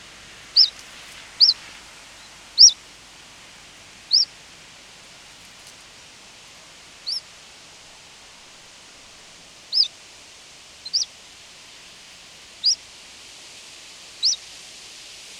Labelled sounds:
Common Chiffchaff (Phylloscopus collybita)
- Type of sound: call
- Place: Ljungens camping, Falsterbo, Skåne län, Sweden
- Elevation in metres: 0
- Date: 2016-09-30 16:30
- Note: Group of three Phylloscopus sized similar sounding birds briefly seen. Hid in bushes, quickly appeared, hovered for part of a second and dove back into hiding. Same group of birds as XC336679, XC336675. Similar to "sweeo"-calling Chiffchaff, which a 2014 study now clearly indicates as being a Phylloscopus collybita call, see Occurrence of the alternative call of Common Chiffchaff in Finland and Estonia. The particular individual tested was Ph. c. abietinus, but that doesn't exclude Ph. c. collybita from making the sweeo call too. The call isn't necessarily restricted to juvenile birds. Chiffchaffs with regular calls and willow warblers in close vicinity